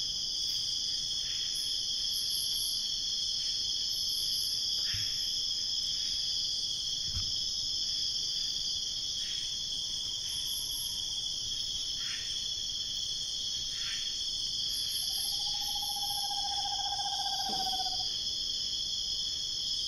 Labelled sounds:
Foothill Screech Owl (Megascops roraimae)